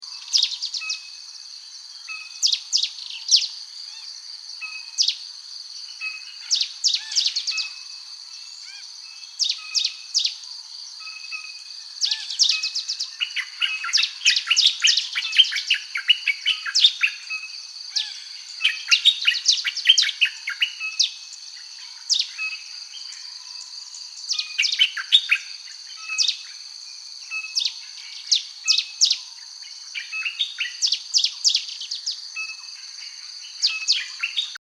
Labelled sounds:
Rufescent Prinia (Prinia rufescens)
- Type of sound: song
- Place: Cat Tien National Park, Cochinchina, Vietnam